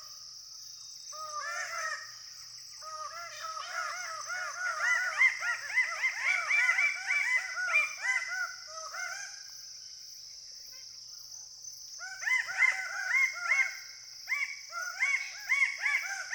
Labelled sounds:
Red Bird-of-paradise (Paradisaea rubra)
- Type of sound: song